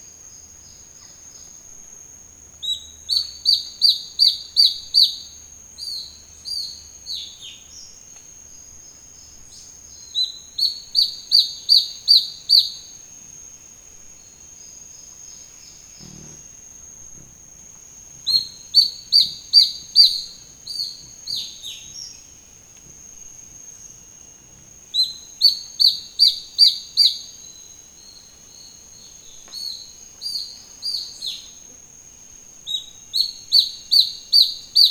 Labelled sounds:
Magdalena Antbird (Sipia palliata)
- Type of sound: song